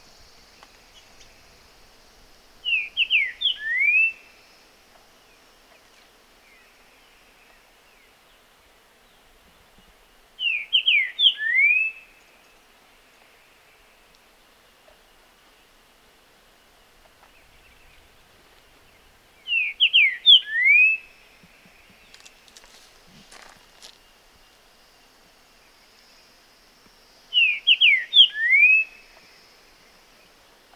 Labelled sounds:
Green-winged Saltator (Saltator similis)
- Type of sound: song